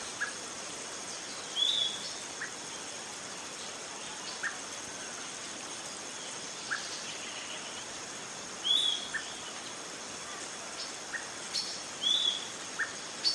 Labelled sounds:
Piratic Flycatcher (Legatus leucophaius)
- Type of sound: song